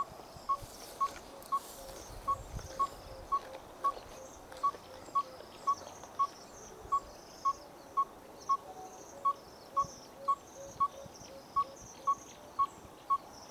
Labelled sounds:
Yellow-rumped Tinkerbird (Pogoniulus bilineatus)
- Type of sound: masl approx song